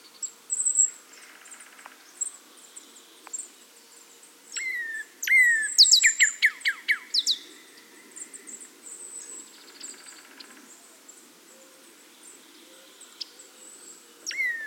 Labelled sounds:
Northern Cardinal (Cardinalis cardinalis)
- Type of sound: song